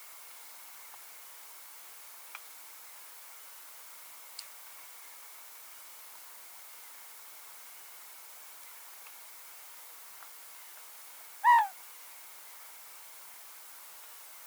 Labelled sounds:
Long-whiskered Owlet (Xenoglaux loweryi)
- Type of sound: song